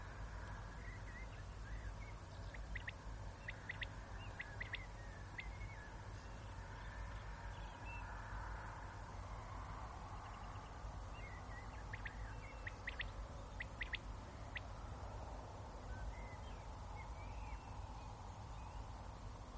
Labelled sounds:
Common Quail (Coturnix coturnix)
- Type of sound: song
- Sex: male
- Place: Region Hannover (near Uetze), Niedersachsen, Germany
- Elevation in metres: 50
- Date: 2021-06-28 22:07
- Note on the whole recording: Tascam DR-05X – recording not modified. Recorded at farmland. Original recording was shortened